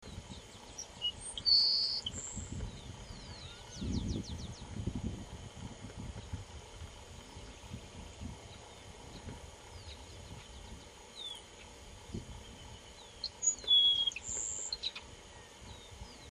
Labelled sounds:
Grassland Sparrow (Ammodramus humeralis)
- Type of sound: song
- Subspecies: xanthornus
- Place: near Minas, Lavalleja, Uruguay
- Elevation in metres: 00
- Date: 2006-11-19 10:40